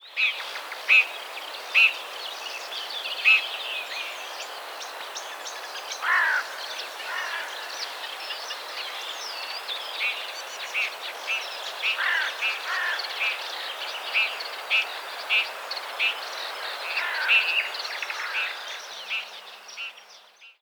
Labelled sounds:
Red-backed Shrike (Lanius collurio)
- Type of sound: call
- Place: Porvarinlahti, Helsinki, Uusimaa, Finland
- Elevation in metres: 0
- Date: 2020-05-30 07:30